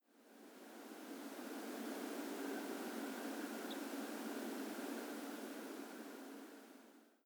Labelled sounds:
Ortolan Bunting (Emberiza hortulana)
- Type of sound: call, flight call, "plik" call
- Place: Tychy Hetmańska (near Tychy), Tychy, śląskie, Poland
- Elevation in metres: 260
- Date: 2019-08-16 02:18